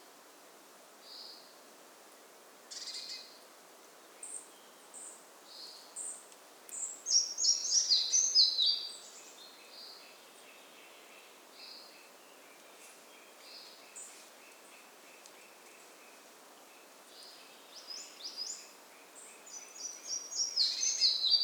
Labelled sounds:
Red-breasted Flycatcher (Ficedula parva)
- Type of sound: song